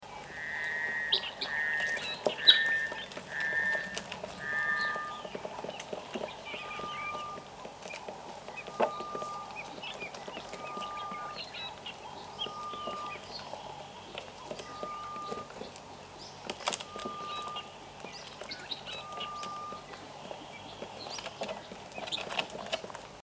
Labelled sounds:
Grey-headed Bushshrike (Malaconotus blanchoti)
- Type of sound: call
- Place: Hoedspruit, South Africa
- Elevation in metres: 550
- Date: 2020-04-22 05:30